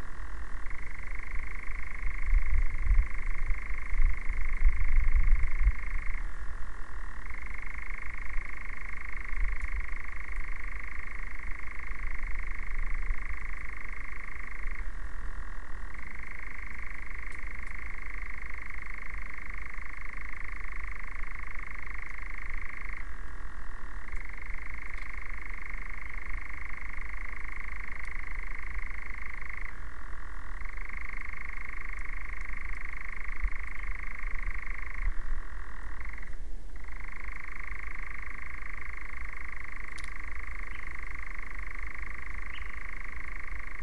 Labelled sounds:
European Nightjar (Caprimulgus europaeus)